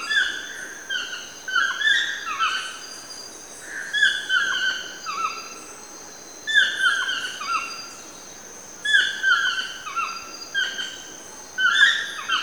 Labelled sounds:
Yellow-throated Toucan (Ramphastos ambiguus)
- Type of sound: song